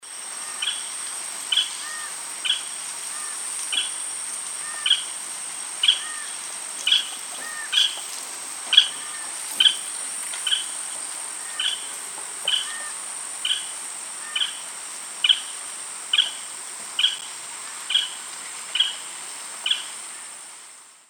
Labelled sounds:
Blackish Rail (Pardirallus nigricans)
- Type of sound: Call
- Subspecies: nigricans
- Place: Baía de Guaratuba. Rio São João, Brazil
- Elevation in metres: 0
- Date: 2002-08-28 12:26